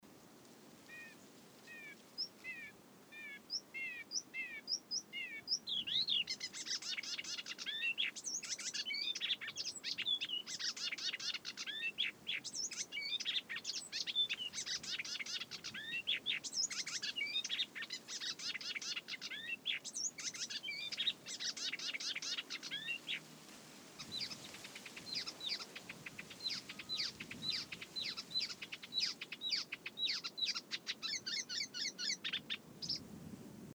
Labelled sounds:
Melodious Warbler (Hippolais polyglotta)
- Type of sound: song
- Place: Gulpen - Wittem, Netherlands
- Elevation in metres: 162
- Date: 2010-06-16 08:00
- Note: Same individual as XC56260